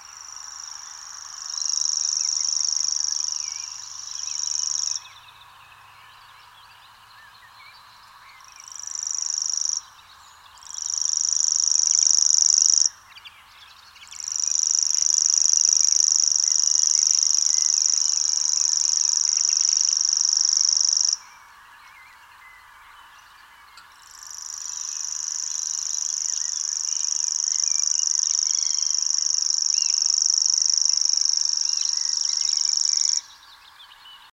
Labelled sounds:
Common Grasshopper Warbler (Locustella naevia)
- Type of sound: song